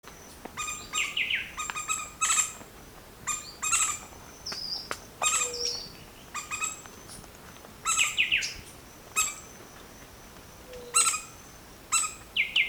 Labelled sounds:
Crimson-crested Woodpecker (Campephilus melanoleucos)
- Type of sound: song
- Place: La Candelaria, vereda El Guira (Tauramena, Casanare), Colombia
- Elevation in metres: 190
- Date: 2015-12-08 07:36